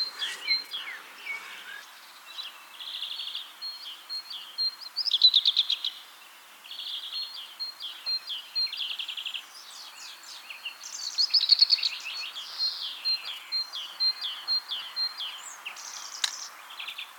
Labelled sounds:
Black Redstart (Phoenicurus ochruros)
- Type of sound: song